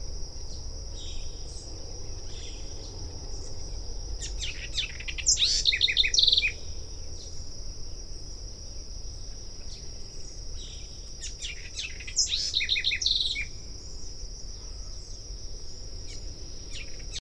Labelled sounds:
House Wren (Troglodytes aedon)
- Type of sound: song